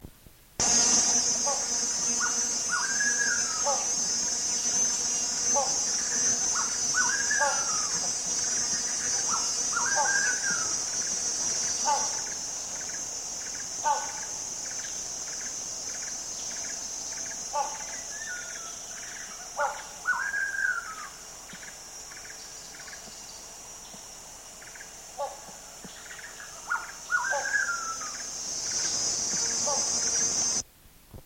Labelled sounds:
Blue-headed Pitta (Hydrornis baudii)
- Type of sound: song
- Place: Malaysia Sabah; Danum Valley, Malaysia